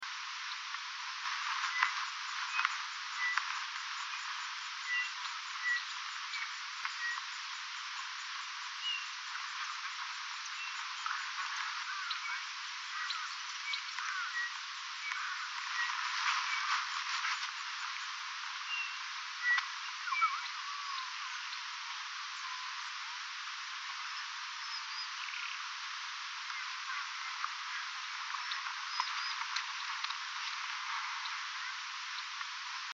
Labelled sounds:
Chinspot Batis (Batis molitor)
- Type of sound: call, song
- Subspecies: puella
- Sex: female, male
- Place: Ragwe Hill, Kenya
- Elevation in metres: 1400
- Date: 2015-10-31 17:00
- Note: I have not heard this variation of Chinspot Batis anywhere else in Kenya in 10+ years of looking but it is a perfect match for XC166763. Male sings while female clicks I think. Open woodlands on lightly grazed slopes